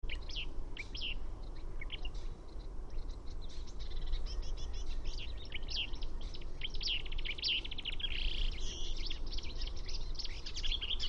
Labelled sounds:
Marsh Warbler (Acrocephalus palustris)
- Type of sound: song
- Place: Uppsala, Uppsala län, Sweden
- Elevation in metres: 20
- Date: 2015-06-21 23:53